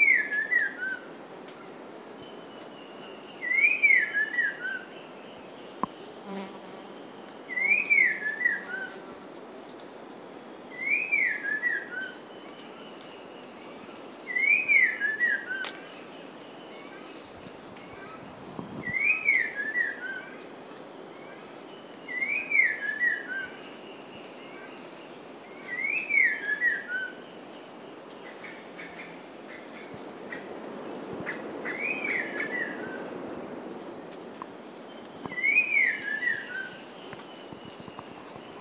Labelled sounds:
Slate-colored Grosbeak (Saltator grossus)
- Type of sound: song